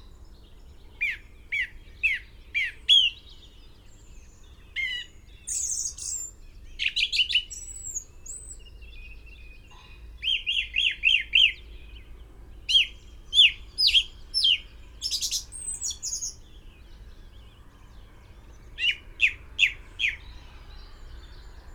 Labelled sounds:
Song Thrush (Turdus philomelos)
- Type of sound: song